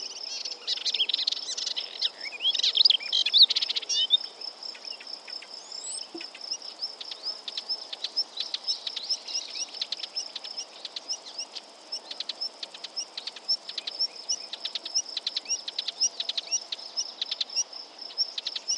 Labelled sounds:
Melodious Warbler (Hippolais polyglotta)
- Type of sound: song